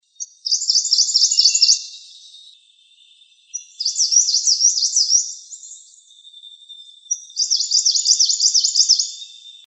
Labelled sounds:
Blyth's Leaf Warbler (Phylloscopus reguloides)
- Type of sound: song
- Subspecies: assamensis
- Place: Mount Victoria, Chin State, Myanmar
- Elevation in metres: 3100
- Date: 2020-03-12 08:00